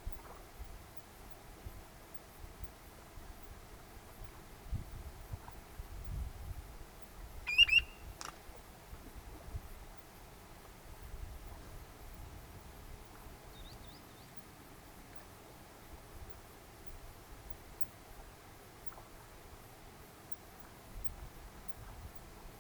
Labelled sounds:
Terek Sandpiper (Xenus cinereus)
- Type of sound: call